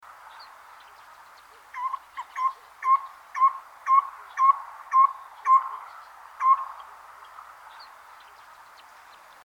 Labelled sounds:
Black-collared Barbet (Lybius torquatus)
- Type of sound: song
- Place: Kamfinsa Area, Copperbelt Province, Zambia
- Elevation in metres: 1200
- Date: 2022-08-01 10:15